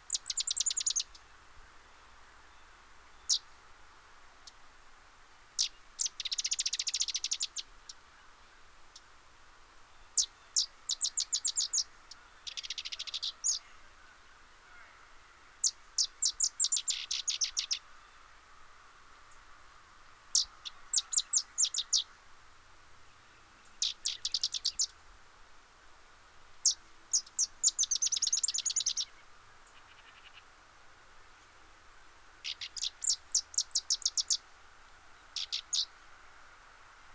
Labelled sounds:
Sedge Wren (Cistothorus stellaris)
- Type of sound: subsong